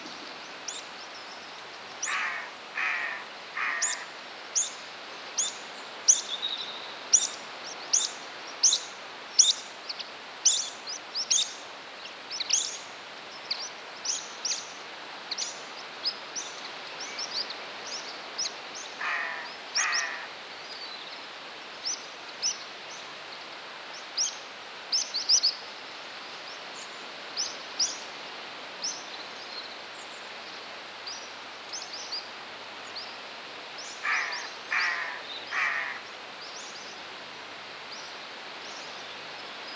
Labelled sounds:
European Rock Pipit (Anthus petrosus)
- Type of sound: flight call
- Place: Île-de-Sein, Finistère, Bretagne, France
- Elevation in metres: 0
- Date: 2021-09-26 08:30